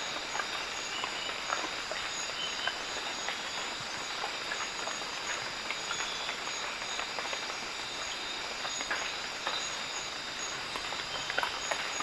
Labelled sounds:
Choco Screech Owl (Megascops centralis)
- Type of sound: song